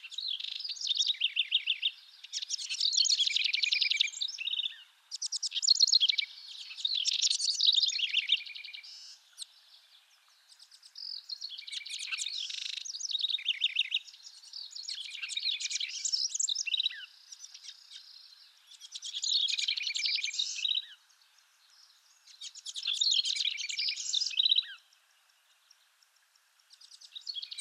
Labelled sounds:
House Wren (Troglodytes aedon)